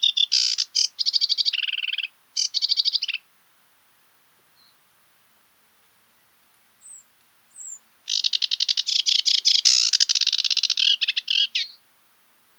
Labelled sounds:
Sedge Warbler (Acrocephalus schoenobaenus)
- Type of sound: song